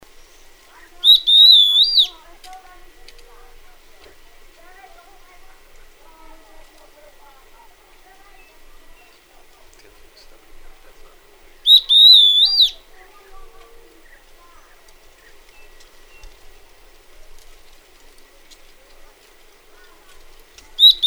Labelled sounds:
Stripe-backed Antbird (Myrmorchilus strigilatus)
- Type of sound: canto
- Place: Sítio Pau Preto, Potengi-CE, Ceará, Brazil
- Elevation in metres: 560
- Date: 2015-02-16 15:10
- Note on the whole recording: remarks:Macho; habitat:Mata Seca; recorder:Sony PCM-M10; microphone:Sennheiser ME-066; weather:Ensolarado